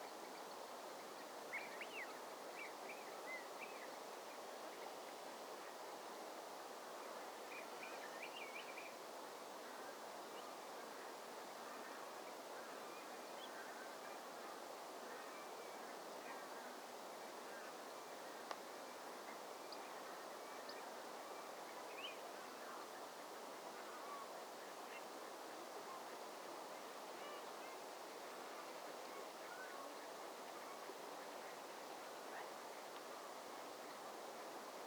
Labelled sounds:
Pacific Golden Plover (Pluvialis fulva)
- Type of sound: nocturnal flight call, song, subsong
- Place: Zavkhan, Uvs, Mongolia
- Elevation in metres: 1100
- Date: 2022-09-06 06:00